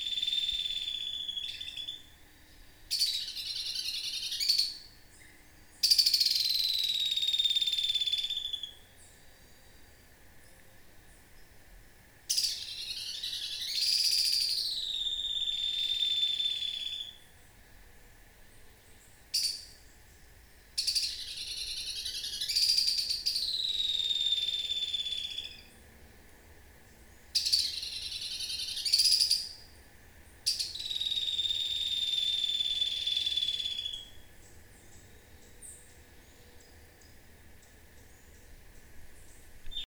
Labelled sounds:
Rufous-breasted Leaftosser (Sclerurus scansor)
- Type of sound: song